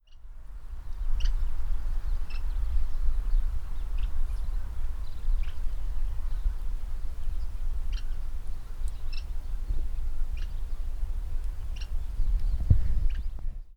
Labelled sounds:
Water Rail (Rallus aquaticus)
- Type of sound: call
- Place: Gmina Śmigiel, kościański, wielkopolskie, Poland
- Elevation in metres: 80
- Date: 2018-03-11 17:30